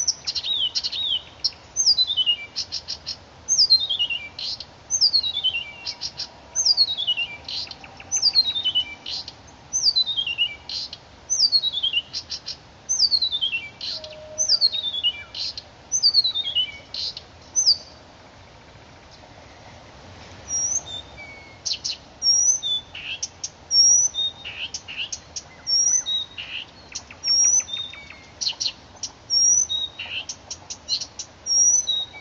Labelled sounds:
Blyth's Reed Warbler (Acrocephalus dumetorum)
- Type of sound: song